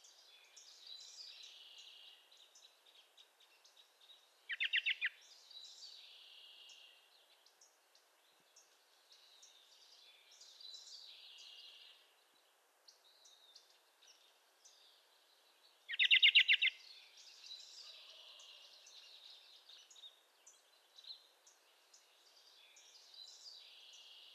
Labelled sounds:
American Robin (Turdus migratorius)
- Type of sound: call